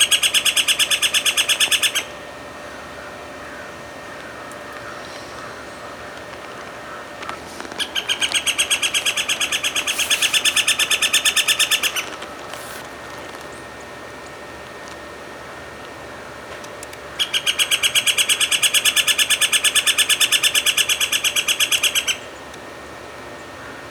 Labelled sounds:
Northern Flicker (Colaptes auratus)
- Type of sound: song